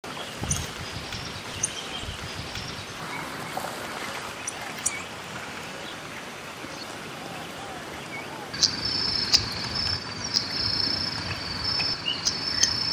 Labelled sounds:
White-tailed Goldenthroat (Polytmus guainumbi)
- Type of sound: flight call, song
- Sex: female
- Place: Piscicultura - Goiânia, Goiânia, Goiás, Brazil
- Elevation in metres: 700
- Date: 2018-09-03 8:04